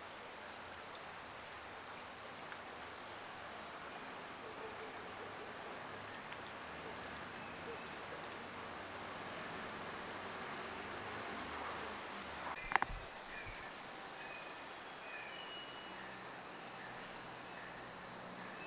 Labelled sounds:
Buff-rumped Warbler (Myiothlypis fulvicauda)
- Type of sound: song